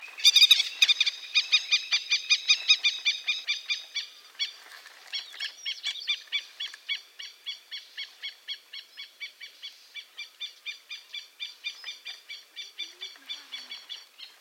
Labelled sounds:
African Wattled Lapwing (Vanellus senegallus)
- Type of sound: alarm call, call
- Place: Sao Hill, Mufindi, Iringa Region, Tanzania
- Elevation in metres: 1900
- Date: 2018-12-28 13:00
- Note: Zoom H5 Telinga Mk2: in grass plain surrounded by bush, had fledged chicks with the adults